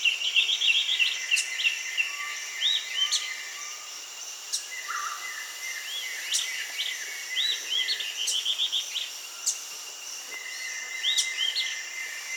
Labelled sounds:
Yungas Tyrannulet (Phyllomyias weedeni)
- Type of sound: song
- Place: Oceania, Madre de Dios, Peru
- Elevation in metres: 300
- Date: 2011-11-21 07:10
- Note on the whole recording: Response to playback of a pair (same as in XC91692) perched about 25m up in subcanopy of open forest over dense Guadua patch (with bulldozed trails). When calling agitatedly, bird cocks tail at about a 30 degree angle above horizontal. Normally, perches more upright with tail hanging down. Male of this pair collected (CORBIDI)